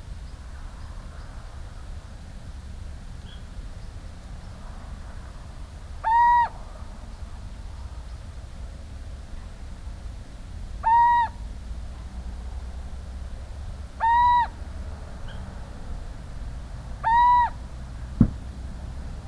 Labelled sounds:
Little Owl (Athene noctua)